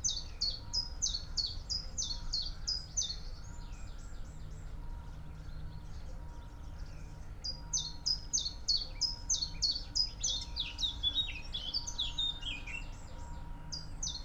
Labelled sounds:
Eurasian Blackcap (Sylvia atricapilla)
- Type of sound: song